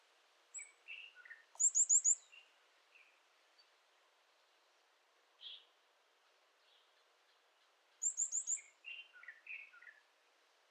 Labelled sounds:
Chestnut-bellied Tit (Sittiparus castaneoventris)
- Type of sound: call
- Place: Guguan, Taichung City, Taiwan
- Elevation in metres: 800
- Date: 2004-05-13 06:30
- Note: Hotel grounds, scattered pines, broadleaf shrub surrounding. Normalised, 8dB NR, 24dB HP 700Hz